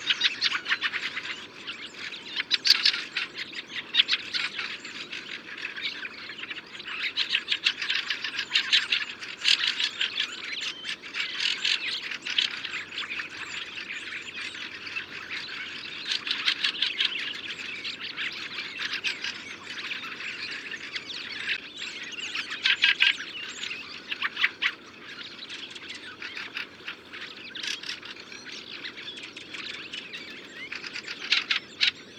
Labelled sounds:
Fieldfare (Turdus pilaris)